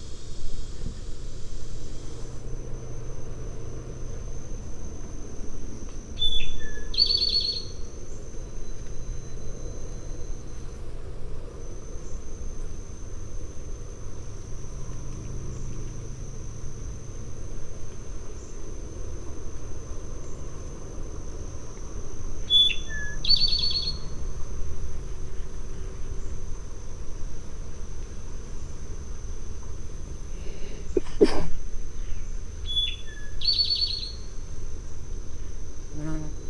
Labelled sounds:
Eastern Towhee (Pipilo erythrophthalmus)
- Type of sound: song